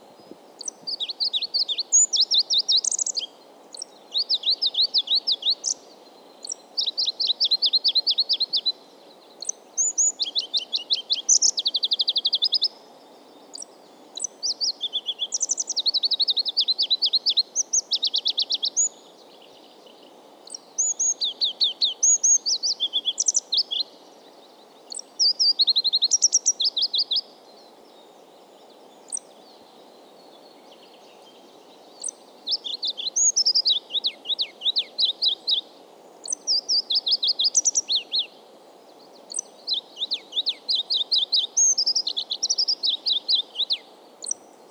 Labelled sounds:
Pallas's Leaf Warbler (Phylloscopus proregulus)
- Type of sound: song
- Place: Mirnoye, Turukhansky District, Krasnoyarsk Krai, Russian Federation
- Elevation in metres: 20
- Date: 2017-06-10 05:00